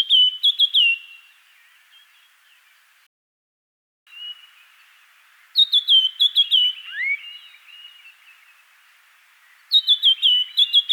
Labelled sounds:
White-browed Scrub Robin (Cercotrichas leucophrys)
- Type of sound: song